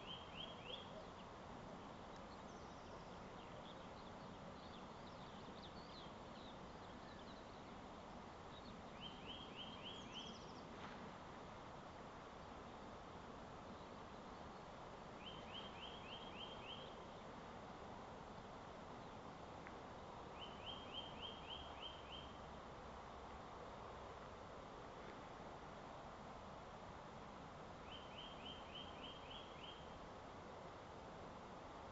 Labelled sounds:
Eurasian Nuthatch (Sitta europaea)